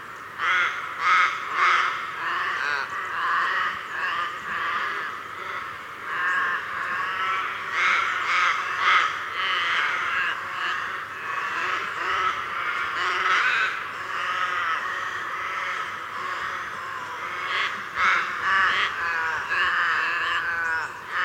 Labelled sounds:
Forest Raven (Corvus tasmanicus)
- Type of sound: call